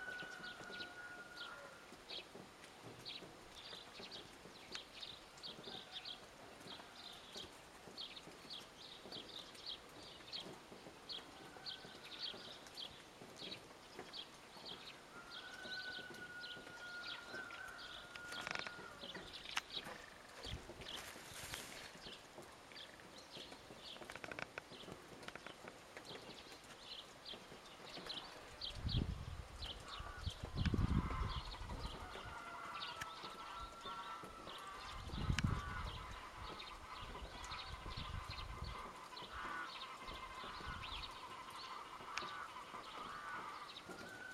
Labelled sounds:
House Sparrow (Passer domesticus)